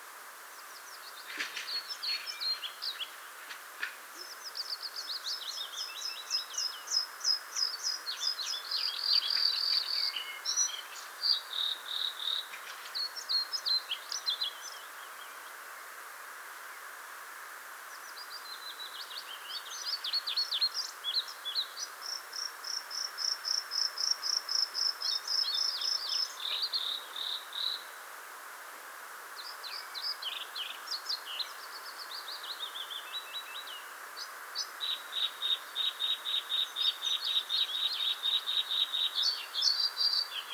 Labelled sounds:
Bluethroat (Luscinia svecica)
- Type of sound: song